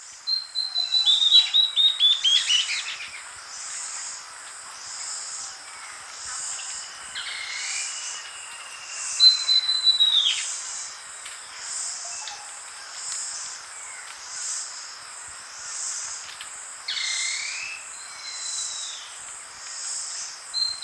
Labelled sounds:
Southern Chestnut-tailed Antbird (Sciaphylax hemimelaena)
- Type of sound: song
- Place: Manu Amazonia Lodge, Cuzco, Peru
- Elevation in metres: 200
- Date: 1995-06-29 09:00
- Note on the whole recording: ID certainty 100%. (Archiv. tape 29 side B track 1 seq. A)